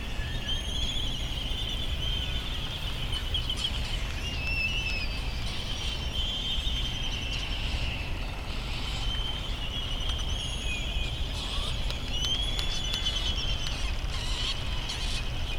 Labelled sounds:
Laysan Albatross (Phoebastria immutabilis)